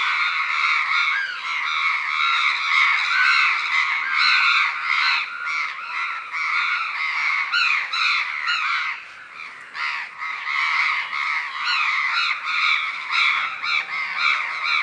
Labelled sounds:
House Crow (Corvus splendens)
- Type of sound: call